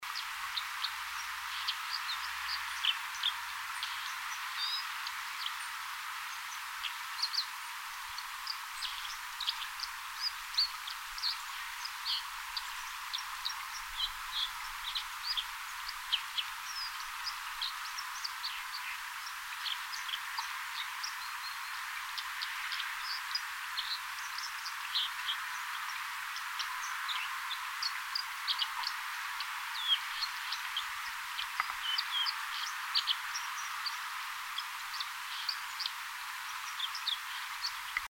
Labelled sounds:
White-throated Dipper (Cinclus cinclus)
- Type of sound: song
- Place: Ammersee-Ammer River mouth trails, Oberbayern, Bayern, Germany
- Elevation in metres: 550
- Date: 2017-10-24 13:30